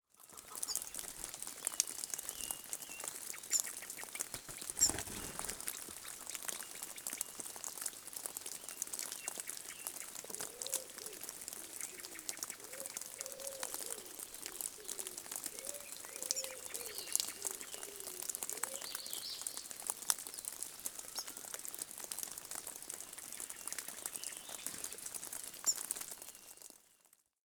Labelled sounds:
Common Chaffinch (Fringilla coelebs)
- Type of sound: call
- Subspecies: transcaspia
- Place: Khakestar, Razavi Khorasan Province, Iran
- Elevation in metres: 1800
- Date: 2022-05-02 18:40